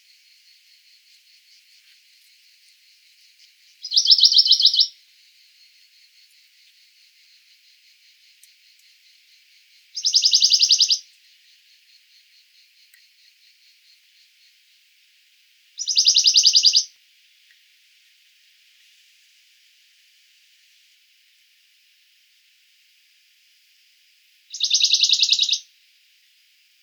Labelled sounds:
Western Bonelli's Warbler (Phylloscopus bonelli)
- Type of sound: song